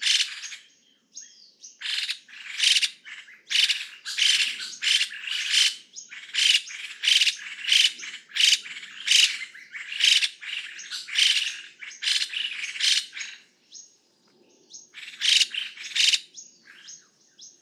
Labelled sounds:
Greater Necklaced Laughingthrush (Pterorhinus pectoralis)
- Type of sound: call